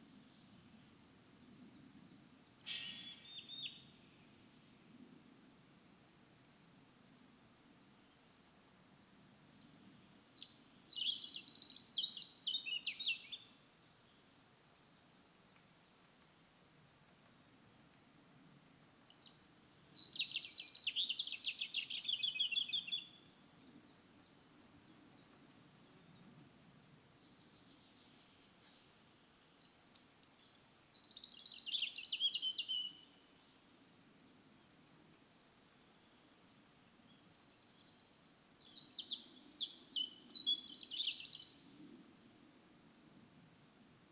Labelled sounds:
European Robin (Erithacus rubecula)
- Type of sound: song